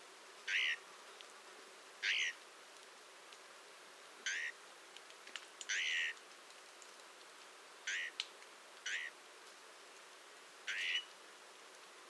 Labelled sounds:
Hooded Grosbeak (Hesperiphona abeillei)
- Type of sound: begging call